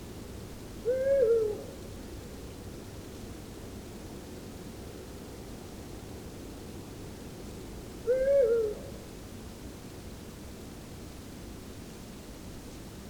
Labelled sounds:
Eurasian Eagle-Owl (Bubo bubo)
- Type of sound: song
- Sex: female
- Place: Auxois, Côte d'or, France
- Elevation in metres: 400
- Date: 2022-02-07 22:50